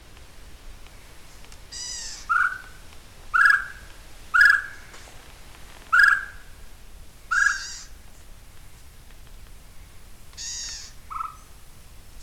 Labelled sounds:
Rufous-tailed Antthrush (Chamaeza ruficauda)
- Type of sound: call
- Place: Algulhas Negras road, Rio de Janeiro, Brazil
- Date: 2004-07-31 06:00
- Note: ID certainty 100%. (Archiv. tape 328 side A track 44 seq. A)